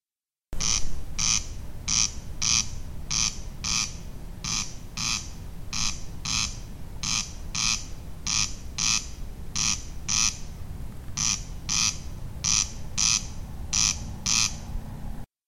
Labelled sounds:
Corn Crake (Crex crex)
- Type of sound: song
- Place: Garmisch-Partenkirchen (near Murnau), Oberbayern, Bayern, Germany
- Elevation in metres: 600
- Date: 2013-06-08 08:00